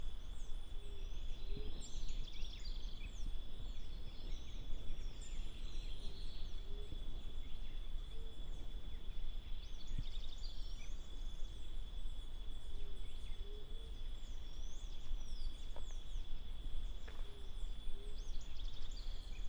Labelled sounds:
Yungas Dove (Leptotila megalura)
- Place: Santa Rufina, La Caldera, Salta, Argentina
- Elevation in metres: 1500
- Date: 2022-12-23 09:00